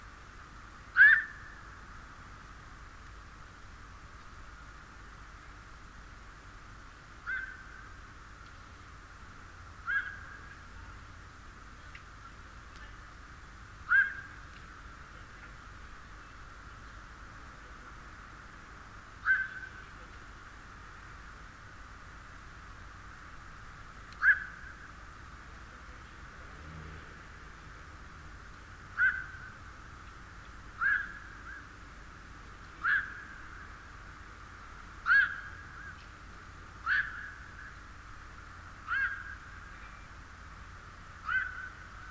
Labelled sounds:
Black-crowned Night Heron (Nycticorax nycticorax)
- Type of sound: nocturnal flight call
- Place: Arrondissement d'Orléans (near Chécy), Loiret, Centre-Val de Loire, France
- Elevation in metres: 110
- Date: 2022-04-18 21:26